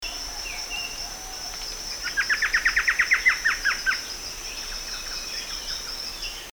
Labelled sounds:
Large-billed Antwren (Herpsilochmus longirostris)
- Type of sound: song
- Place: Remanso, Baures, Itenez, Beni Department, Bolivia
- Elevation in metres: 160
- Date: 2019-12-21 06:56